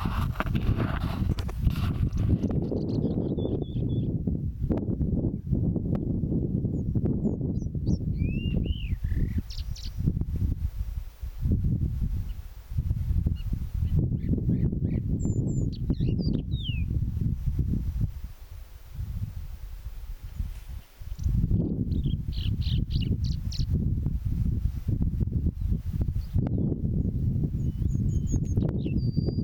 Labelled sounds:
Sabota Lark (Calendulauda sabota)
- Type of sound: call